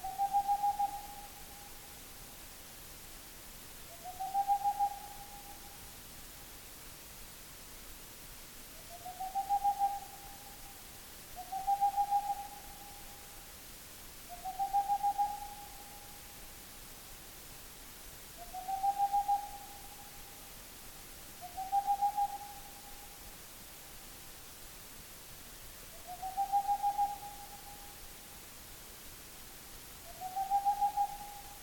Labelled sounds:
Boreal Owl (Aegolius funereus)
- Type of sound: song